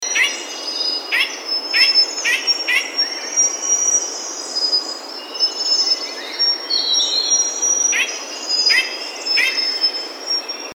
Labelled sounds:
White-throated Bulbul (Alophoixus flaveolus)
- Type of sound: call
- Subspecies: flaveolus
- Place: Mishmi Hills, nr Roing town, Arunachal Pradesh, India
- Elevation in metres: 600
- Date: 2013-04-13 06:30